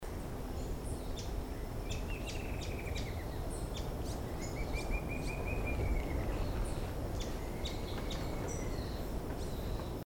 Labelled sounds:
Sombre Hummingbird (Eupetomena cirrochloris)
- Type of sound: call
- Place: Praia do Felix, Ubatuba, Sao Paulo, Brazil
- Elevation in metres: 2
- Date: 2004-02-17 08:00